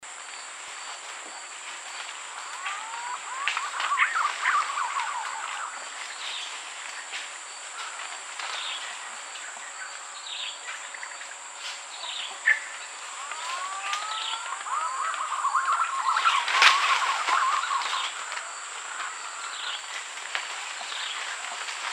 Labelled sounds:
Pink-necked Green Pigeon (Treron vernans)
- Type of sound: song
- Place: Tenegang tributary, Lower Kinabatangan River, Sabah, Borneo, Malaysia
- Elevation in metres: 10
- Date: 2019-03-14 17:33